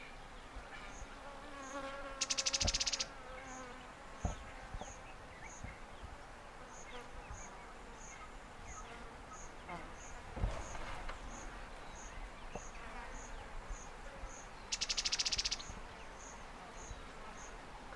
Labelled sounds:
Blue Waxbill (Uraeginthus angolensis)
- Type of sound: call
- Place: Bruce-Miller Farm, Choma, Southern, Zambia
- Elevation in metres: 1200
- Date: 2014-01-21 08:30